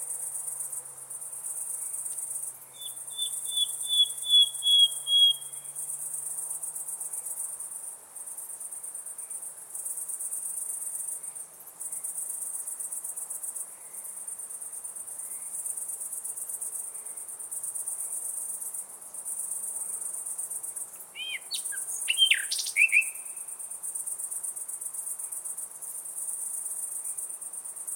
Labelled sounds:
Common Nightingale (Luscinia megarhynchos)
- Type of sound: song